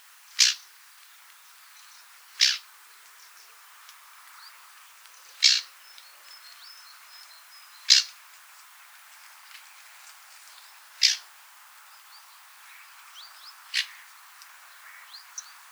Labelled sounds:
Eurasian Reed Warbler (Acrocephalus scirpaceus)
- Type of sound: alarm call